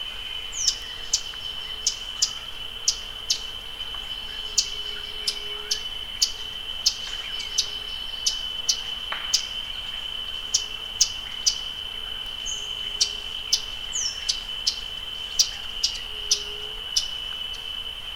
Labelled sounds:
MacGillivray's Warbler (Geothlypis tolmiei)
- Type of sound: call
- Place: Pluma Hidalgo, Oaxaca, Mexico
- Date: 2001-03-14 09:30
- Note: ID certainty 100%. (Archiv. tape 122 side B track 25 seq. A)